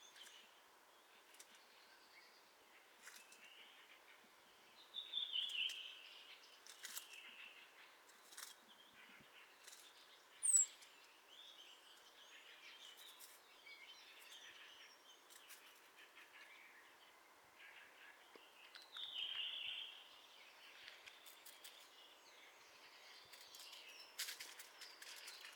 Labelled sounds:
Redwing (Turdus iliacus)